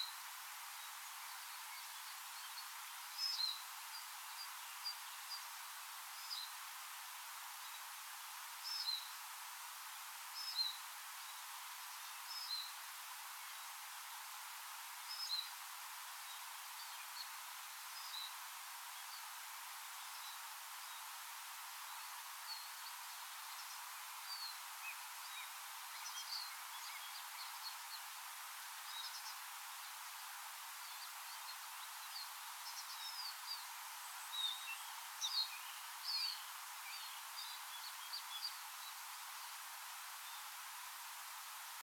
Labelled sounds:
Eurasian Siskin (Spinus spinus)